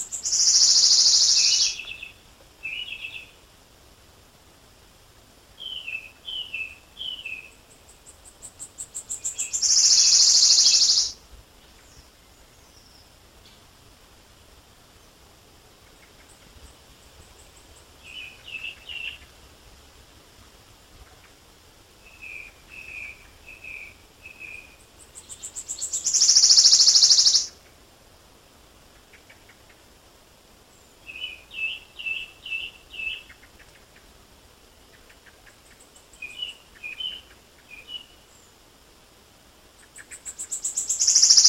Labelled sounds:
Wood Warbler (Phylloscopus sibilatrix)